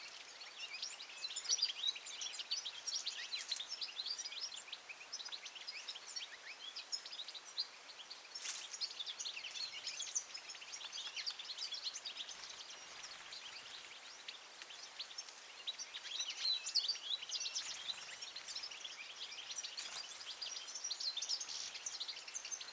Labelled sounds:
European Goldfinch (Carduelis carduelis)